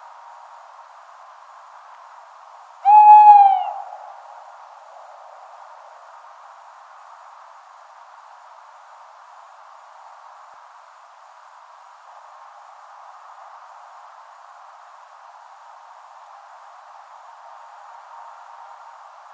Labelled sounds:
Tawny Owl (Strix aluco)
- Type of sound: song